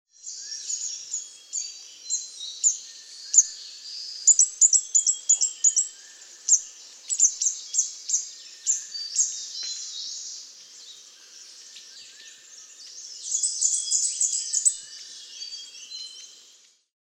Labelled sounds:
Fire-breasted Flowerpecker (Dicaeum ignipectus)
- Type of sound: call, song, song and call
- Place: Eagle Nest, Bompu camp area, Arrunachal Pradesh, India
- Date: 2018-04-01 09:00